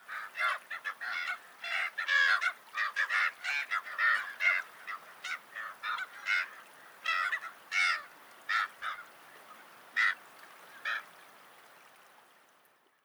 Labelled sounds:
Slender-billed Gull (Chroicocephalus genei)
- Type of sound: call
- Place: Ngalou, Palmarin, Fatick, Senegal
- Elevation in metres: 10
- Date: 2019-04-15 08:00
- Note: A few birds flying past